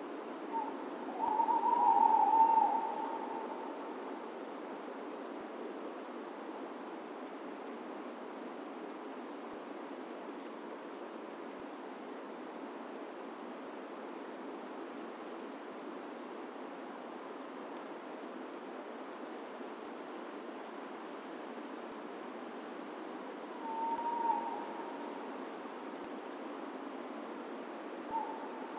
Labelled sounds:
Tawny Owl (Strix aluco)
- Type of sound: call